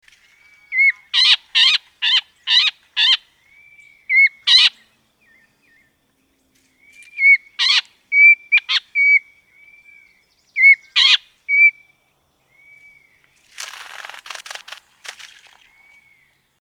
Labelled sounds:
Audubon's Oriole (Icterus graduacauda)
- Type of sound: call
- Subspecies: dickeyae
- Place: Volcan Nieve, Jalisco, Mexico
- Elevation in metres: 3000
- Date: 2016-06-10 06:55
- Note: calls from the same bird as in XC330588, in response to playback